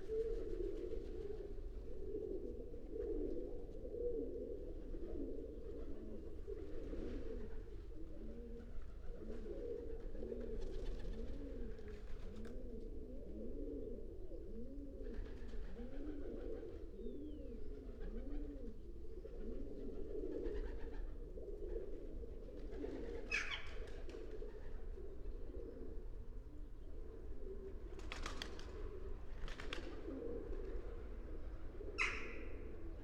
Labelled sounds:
Western Jackdaw (Coloeus monedula)
- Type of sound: call